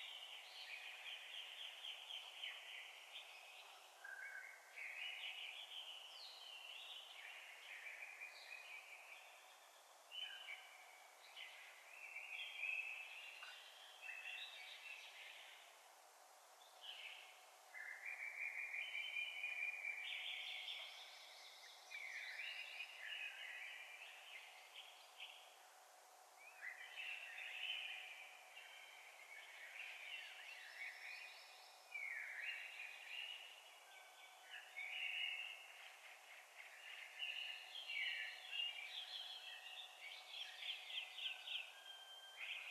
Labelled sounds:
Chinese Blackbird (Turdus mandarinus)